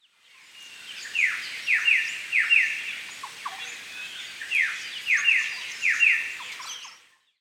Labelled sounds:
Australasian Figbird (Sphecotheres vieilloti)
- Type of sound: call
- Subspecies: flaviventris
- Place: Daintree National Park (near Noah), Queensland, Australia
- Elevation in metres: 120
- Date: 2013-11-02 08:00